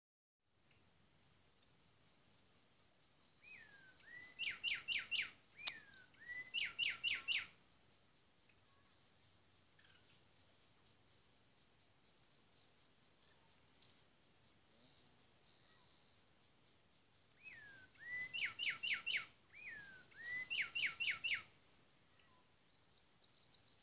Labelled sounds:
Coraya Wren (Pheugopedius coraya)
- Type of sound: song
- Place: Puerto Leguízamo, Puerto Leguízamo, Putumayo, Colombia
- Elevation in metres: 190
- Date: 2016-11-17 07:30
- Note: La vegetación era poca con muchos matorrales alrededor de unos arboles de nacedero. Primero se escuchó, se grabo y luego se uso el mismo canto para llamar al ave. Se logro observar y fotografiar al ave, esta sobrevoló alrededor de nosotros e interpreto diferentes cantos y se poso en una parca seca lo que permitió la clara identificación La grabación fue grabada con un móvil samsung y luego fue convertida en formato M4A a mp3 por conversor online